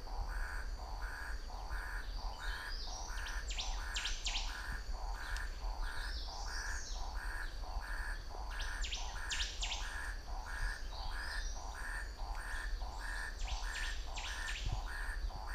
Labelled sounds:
White-striped Forest Rail (Rallicula leucospila)